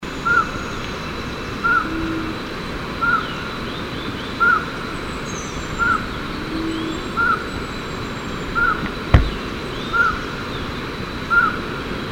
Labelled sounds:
Highland Tinamou (Nothocercus bonapartei)
- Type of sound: song
- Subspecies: plumbeiceps
- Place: Napo: km 11.6 Narupa-Loreto road, Ecuador
- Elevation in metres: 1350
- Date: 1991-12-17 6:22